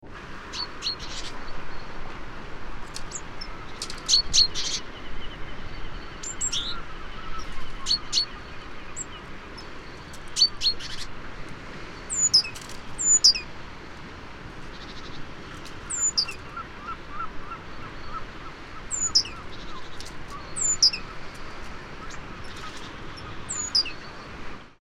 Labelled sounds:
Great Tit (Parus major)
- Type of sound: call, mimicry/imitation
- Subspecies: major
- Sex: male
- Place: Zatoka Gdańska, Poland
- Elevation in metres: 0
- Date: 2020-01-26 12:00
- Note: confined alarm / hateful call for disturbing concurrent birds - experimenting with combination of mimicry of alarm cal different common species trying to finding that one which will work up Noise of sea